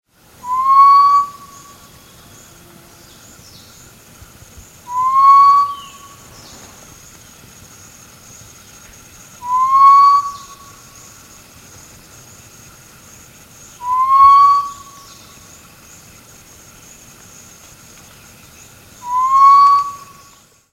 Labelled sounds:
Hill Partridge (Arborophila torqueola)
- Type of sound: song
- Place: Sengor, Bhutan
- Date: 1999-04-15